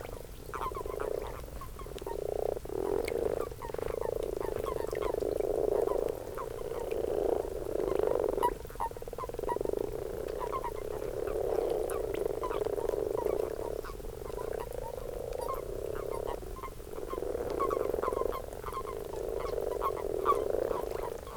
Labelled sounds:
Common Frog (Rana temporaria)
- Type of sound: advertisement call